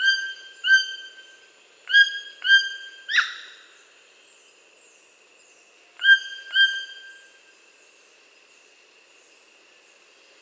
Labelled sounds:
White-throated Toucan (Ramphastos tucanus)
- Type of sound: song